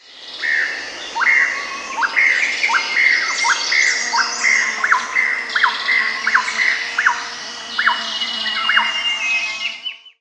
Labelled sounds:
Rusty-cheeked Scimitar Babbler (Erythrogenys erythrogenys)
- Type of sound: song
- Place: Doi Pha Hom Pok National Park (near Pong Nam Ron), Fang District, Chiang Mai, Thailand
- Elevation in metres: 1600
- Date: 2016-03-03 08:30